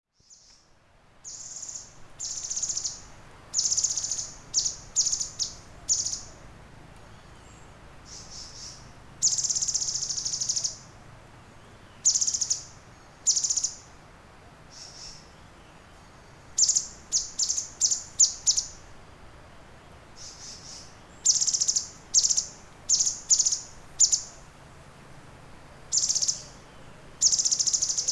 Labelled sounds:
Grey-headed Canary-flycatcher (Culicicapa ceylonensis)
- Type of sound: song
- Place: Huai Tueng Thao, Mae Rim District, Chiang Mai, Thailand
- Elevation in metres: 360
- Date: 2008-10-14 17:20